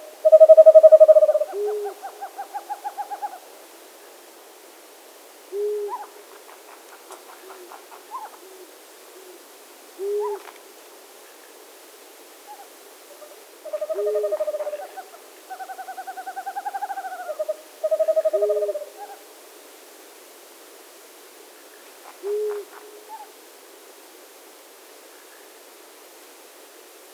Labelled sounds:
Western Screech Owl (Megascops kennicottii)
- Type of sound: song